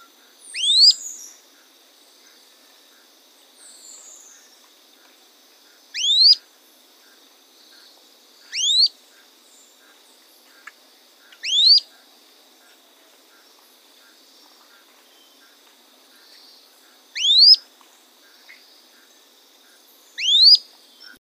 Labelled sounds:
Blue-crowned Manakin (Lepidothrix coronata)
- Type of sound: call